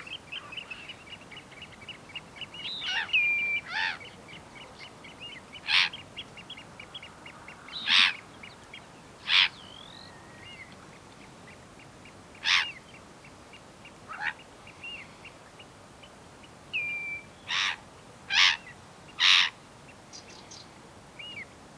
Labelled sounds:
Black-headed Gull (Chroicocephalus ridibundus)
- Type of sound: call